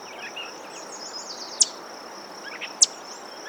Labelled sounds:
American Yellow Warbler (Setophaga aestiva)
- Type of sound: call
- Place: CR 70, Routt County, Colorado, United States
- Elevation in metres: 2000
- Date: 2017-06-03 12:44